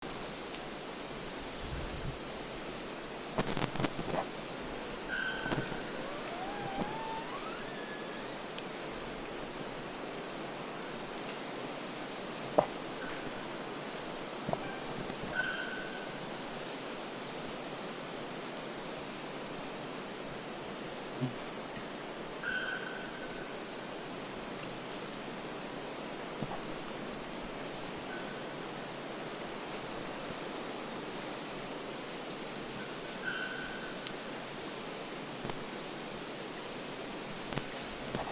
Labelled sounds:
Temminck's Seedeater (Sporophila falcirostris)
- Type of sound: song
- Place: São Miguel Arcanjo, São Paulo, Brazil
- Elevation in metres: 800
- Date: 2014-10-19 11:00
- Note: FCF01348 - Fonoteca Casa da Floresta